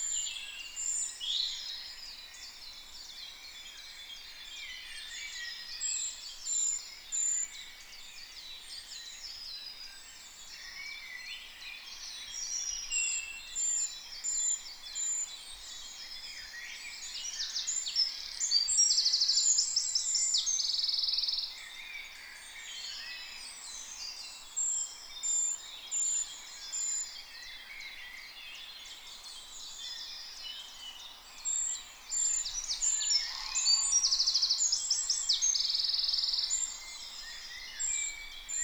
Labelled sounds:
Eurasian Treecreeper (Certhia familiaris)
- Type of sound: dawn song